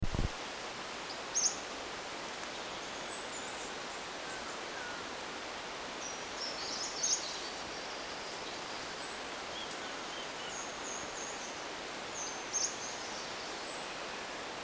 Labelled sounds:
Madagascar Mannikin (Lepidopygia nana)
- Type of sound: call
- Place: Toamasina Province; Andasibe-Mantadia National Park, Mantadia, Madagascar
- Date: 1993-11-06
- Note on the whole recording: Previously published on AVoCet as AV10356. Certainty: 100%. ID determined by: seen. GPS: estimate. Habitat: edge of forest along road. the disyllabic notes